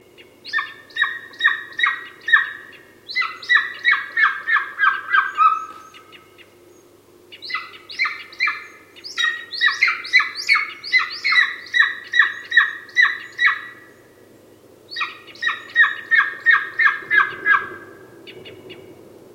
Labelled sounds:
Golden Eagle (Aquila chrysaetos)
- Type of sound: call
- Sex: male
- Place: Ähtäri, Southern Ostrobothnia, Finland
- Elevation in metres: 180
- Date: 2012-02-27 07:00